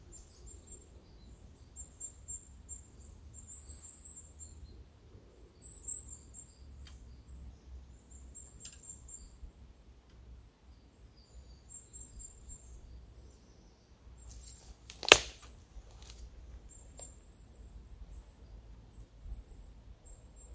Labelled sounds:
Common Firecrest (Regulus ignicapilla)
- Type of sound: call
- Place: Rånna Ryds nature reserve, Skövde Municipality, Västra Götalands län, Sweden
- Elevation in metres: 200
- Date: 2020-08-02 10:10